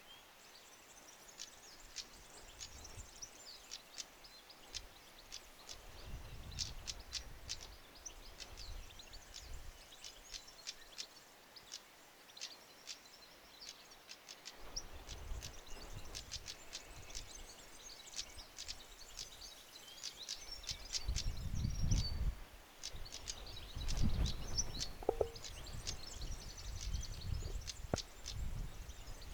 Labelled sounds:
European Stonechat (Saxicola rubicola)
- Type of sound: alarm call
- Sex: female, male
- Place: Marjal dels Moros (Sagunt), Valencia, Comunidad Valenciana, Spain
- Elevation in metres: 0
- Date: 2020-06-03 10:20
- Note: Pareja reclamando desde un Tamarix muerto. Sin editar